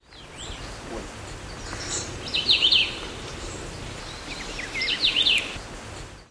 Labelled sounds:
Buff-cheeked Greenlet (Pachysylvia muscicapina)
- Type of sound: song
- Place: Rio Grande forest reserve, Bolívar, Venezuela
- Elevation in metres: 160
- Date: 2013-01-11 00:00